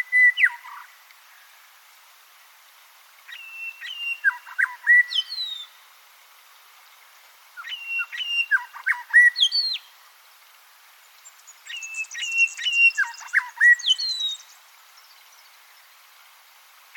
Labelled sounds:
Grey Shrikethrush (Colluricincla harmonica)
- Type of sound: song